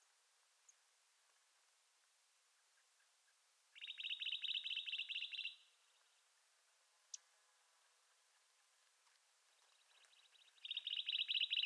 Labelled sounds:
Juniper Titmouse (Baeolophus ridgwayi)